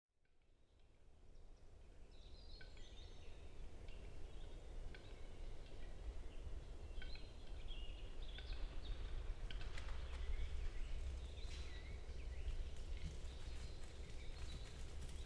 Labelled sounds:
Western Capercaillie (Tetrao urogallus)
- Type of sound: song
- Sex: male
- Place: Yremossen, Hjo, Västergötland, Sweden
- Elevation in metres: 220
- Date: 2015-04-23 06:54
- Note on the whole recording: Recorded at lek with deployed microphone Telinga SSM